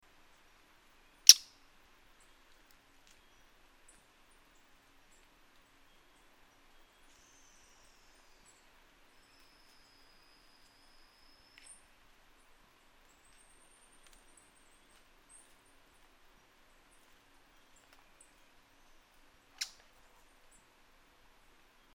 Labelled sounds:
Flammulated Treehunter (Thripadectes flammulatus)
- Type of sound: call
- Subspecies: flammulatus
- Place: Guacamayos Ridge, Napo, Ecuador
- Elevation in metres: 2100
- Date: 2012-01-24 16:30
- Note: natural vocalization; calls from a single bird foraging in dense viny growth adjacent to a dense bamboo patch